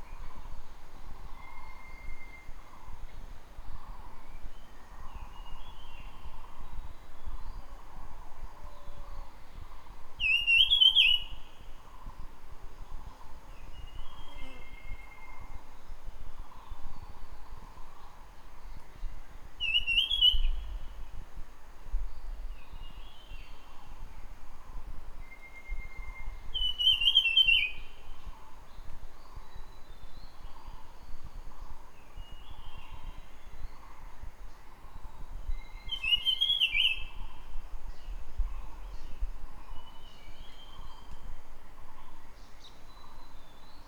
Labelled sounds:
Dusky Fulvetta (Schoeniparus brunneus)
- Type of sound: song